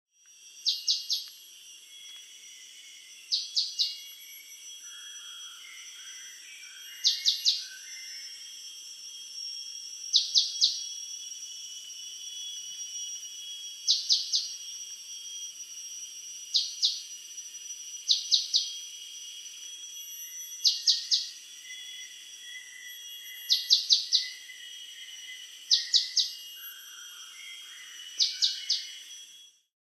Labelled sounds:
Purple-naped Sunbird (Kurochkinegramma hypogrammicum)
- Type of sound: call
- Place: Yong trail. Taman Negara, Pahang, Malaysia
- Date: 2014-05-31 10:30